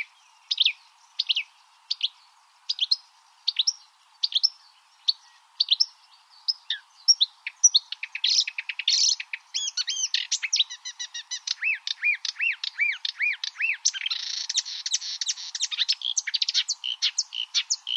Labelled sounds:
Marsh Warbler (Acrocephalus palustris)
- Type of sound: song